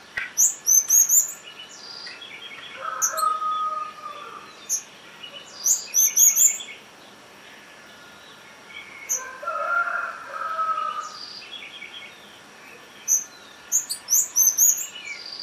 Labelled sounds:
Crowned Slaty Flycatcher (Griseotyrannus aurantioatrocristatus)
- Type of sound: song